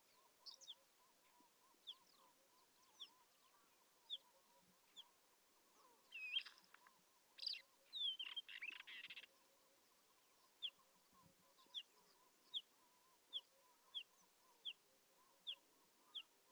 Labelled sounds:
Isabelline Wheatear (Oenanthe isabellina)
- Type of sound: song